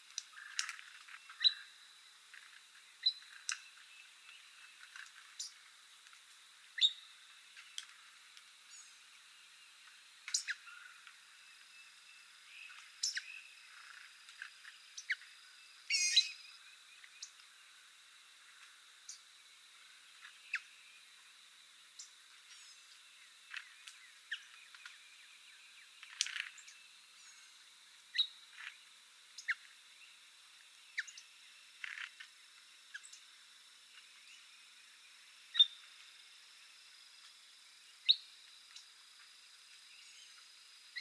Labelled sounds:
Blue-grey Gnatcatcher (Polioptila caerulea)